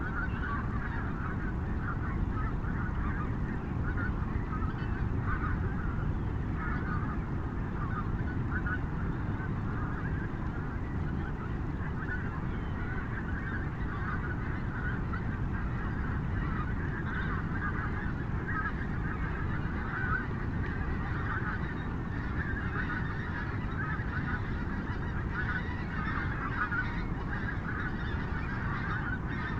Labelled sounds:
Pink-footed Goose (Anser brachyrhynchus)